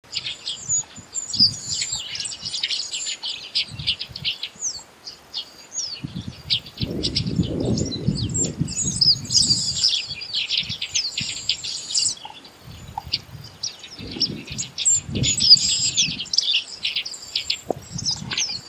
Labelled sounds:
White-browed Blackbird (Leistes superciliaris)
- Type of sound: song
- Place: Piscicultura - Goiânia, Goiânia, Goiás, Brazil
- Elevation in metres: 700
- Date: 2017-08-09 16:00